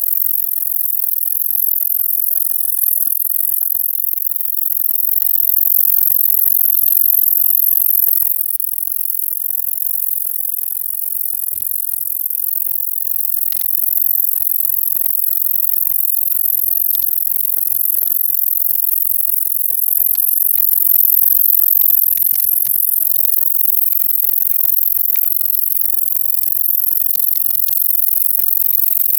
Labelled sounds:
Large Saw-tailed Bush-cricket (Polysarcus denticauda)
- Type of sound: calling song